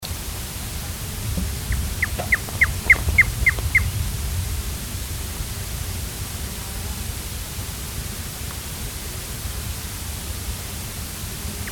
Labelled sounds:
Sandy Gallito (Teledromas fuscus)
- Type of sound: song
- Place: Salta: El Churcal, Tin Tin, PN Cardones, Argentina
- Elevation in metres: 2890
- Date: 2019-01-23 10:10
- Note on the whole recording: Complete bout of song